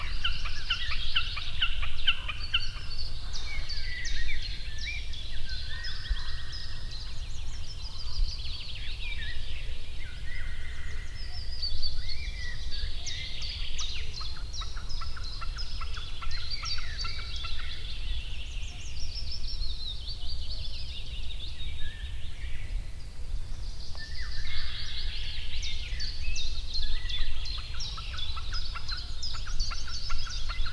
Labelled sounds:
Common Snipe (Gallinago gallinago)
- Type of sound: song
- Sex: male
- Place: Biebrza Marshes, Poland
- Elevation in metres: 110
- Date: 2018-04-29 08:10
- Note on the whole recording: sitting on the top of dead and broken birch